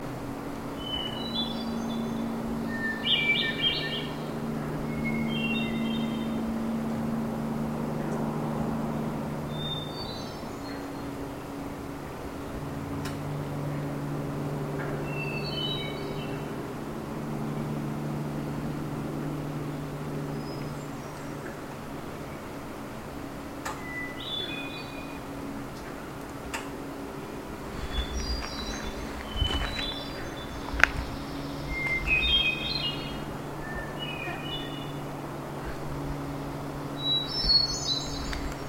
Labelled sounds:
Hermit Thrush (Catharus guttatus)
- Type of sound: song
- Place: Blake Road, Sidney, Kennebec County, Maine, United States
- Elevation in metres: 110
- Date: 2017-06-12 20:50
- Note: Multiple hermit thrushes recorded at dusk in a wet forest with northern hardwoods, eastern white pine, eastern hemlock. firs, and a bog. Noise from interstate 95 is audible about 180 degrees from the direction of the microphone. Equipment: Sony PCM-M10 and a Sennheiser ME67. Edits: trimmed at both ends